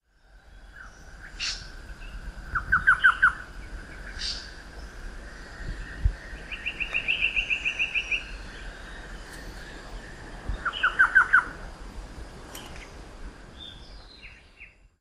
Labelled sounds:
Orange-breasted Trogon (Harpactes oreskios)
- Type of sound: song
- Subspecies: uniformis
- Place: Fraser's Hill, Pahang, Malaysia
- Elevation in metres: 800
- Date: 2013-02-11 11:00